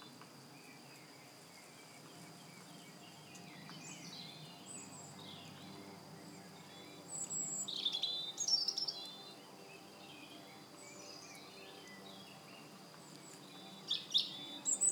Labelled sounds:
European Robin (Erithacus rubecula)
- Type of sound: song